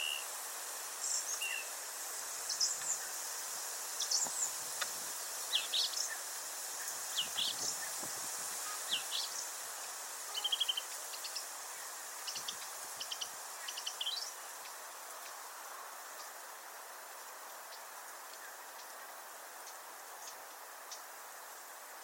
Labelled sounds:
Song Thrush (Turdus philomelos)
- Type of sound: song